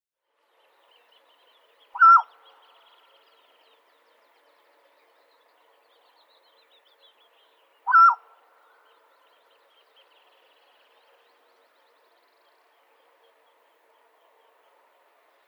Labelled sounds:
Mountain Quail (Oreortyx pictus)
- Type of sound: song
- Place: Kitchen Creek Rd, south section, Cleveland National Forest, San Diego County, California, United States
- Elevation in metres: 1300
- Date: 2013-04-05 08:51
- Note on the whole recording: sang from top of rock on steep hillside in high elevation chaparral habitat